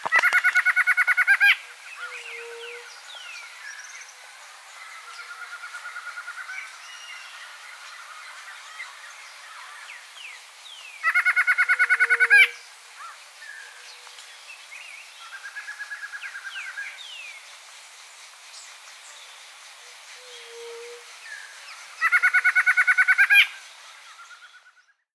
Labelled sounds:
Black-crowned Antshrike (Thamnophilus atrinucha)
- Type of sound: song
- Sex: female
- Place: Mana Dulce, Cundinamarca, Colombia
- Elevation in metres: 380
- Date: 2020-03-04 07:00